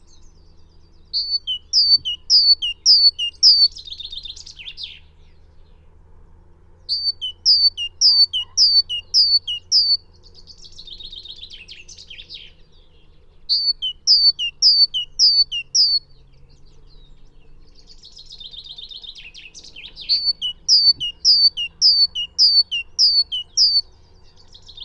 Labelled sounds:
Great Tit (Parus major)
- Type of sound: song